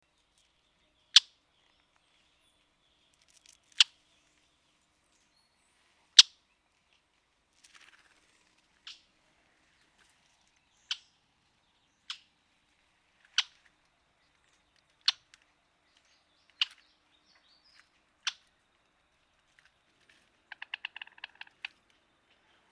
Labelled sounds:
Peruvian Treehunter (Thripadectes scrutator)
- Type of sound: song
- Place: Paty Trail, Huanuco, Peru
- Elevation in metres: 2300
- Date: 2013-11-20 07:00
- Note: calls from the same bird as in XC189610, in response to playback